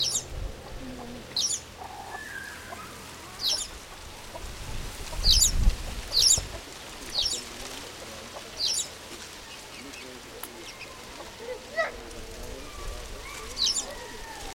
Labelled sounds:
Spanish Sparrow (Passer hispaniolensis)
- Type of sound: call
- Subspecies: hispaniolensis
- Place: Santiago, Cape Verde
- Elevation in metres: 320
- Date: 2016-04-28 14:00